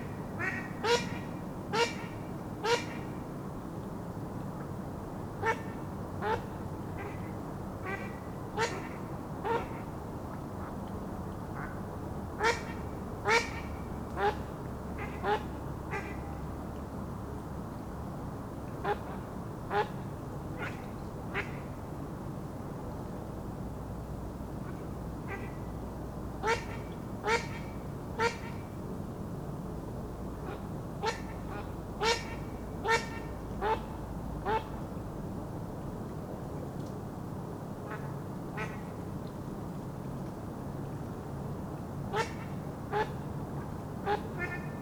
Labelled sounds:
Mallard (Anas platyrhynchos)
- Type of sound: autumn call